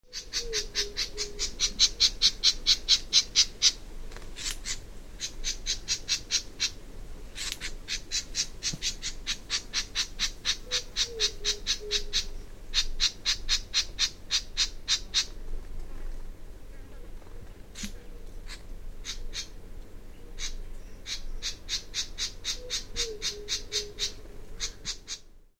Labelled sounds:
Cozumel Vireo (Vireo bairdi)
- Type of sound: song
- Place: San Miguel, Quintana Roo, Mexico
- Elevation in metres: 10
- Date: 2009-07-17 08:29